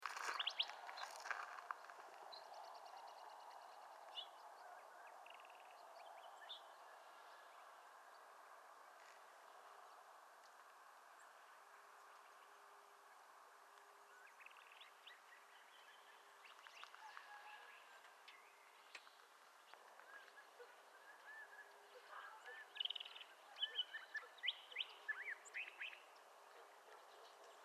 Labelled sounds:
Curve-billed Thrasher (Toxostoma curvirostre)
- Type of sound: call, song
- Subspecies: palmeri
- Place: Solomon, east of Safford, Graham County, Arizona, United States
- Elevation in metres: 900
- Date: 2020-08-28 07:05